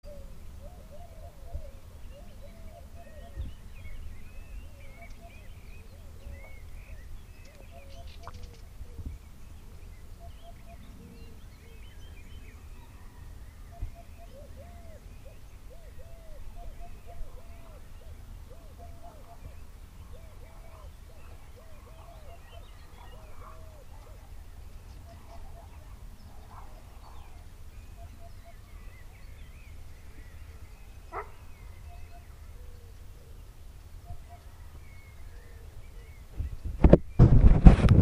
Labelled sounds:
Eurasian Hoopoe (Upupa epops)
- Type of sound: song
- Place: lora del río, sevilla, andalucía, Spain
- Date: 2014-03-15